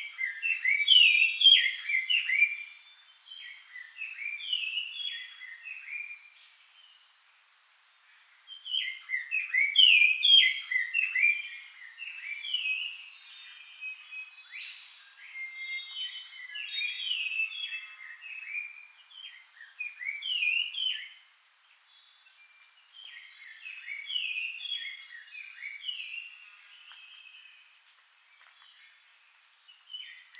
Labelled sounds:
Nava's Wren (Hylorchilus navai)
- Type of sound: song